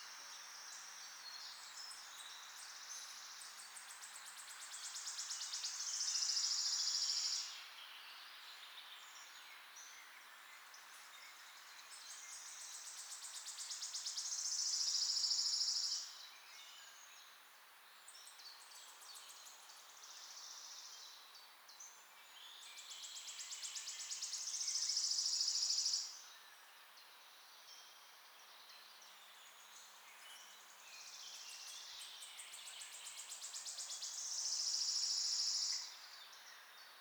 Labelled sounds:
Wood Warbler (Phylloscopus sibilatrix)
- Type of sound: song